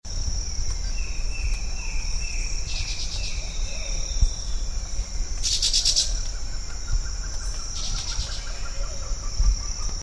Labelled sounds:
Golden-sided Euphonia (Euphonia cayennensis)
- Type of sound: song
- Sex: male
- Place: Manaus, Amazonas, Brazil
- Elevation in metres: 90
- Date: 2010-06-15 08:00